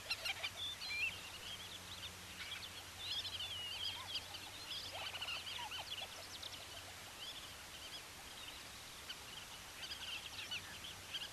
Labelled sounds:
Collared Pratincole (Glareola pratincola)